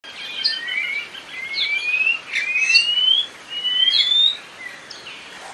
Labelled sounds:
Red-throated Piping Guan (Pipile cujubi)
- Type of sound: song
- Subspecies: nattereri
- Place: Pouso Alegre, Poconé, Mato Grosso, Brazil
- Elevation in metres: 120
- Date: 2017-10-16 10:18